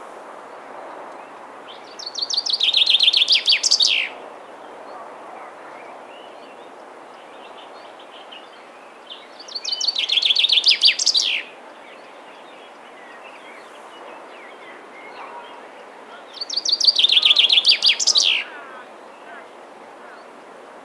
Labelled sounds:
Common Chaffinch (Fringilla coelebs)
- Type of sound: song